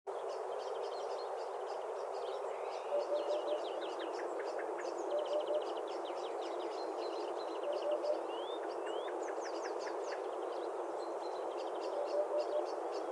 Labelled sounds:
Eurasian Hoopoe (Upupa epops)
- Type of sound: song
- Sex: male
- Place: cerca del pantano de la minilla, sevilla, andalucía, Spain
- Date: 2015-06-05
- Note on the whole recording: El ecosistema es un bosque mediterráneo de quercíneas y algunos acebuches con mucho matorral y salpicado de construcciones ganaderas y almacenes agrícolas. También hay cerca un pantano con algunos grandes eucaliptos y algunos valles más humbríos